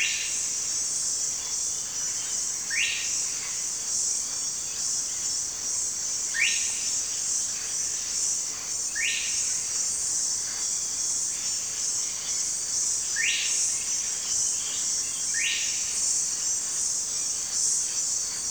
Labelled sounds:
Common Square-tailed Drongo (Dicrurus ludwigii)
- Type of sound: call